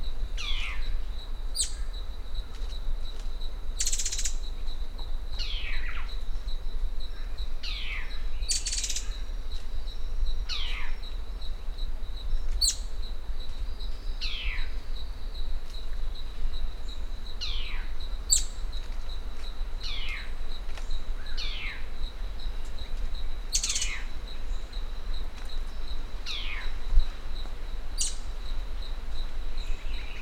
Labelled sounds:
White-bibbed Antbird (Myrmoderus loricatus)
- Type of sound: call
- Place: Macarani, Bahia, Brazil
- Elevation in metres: 320
- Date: 2016-09-21 10:00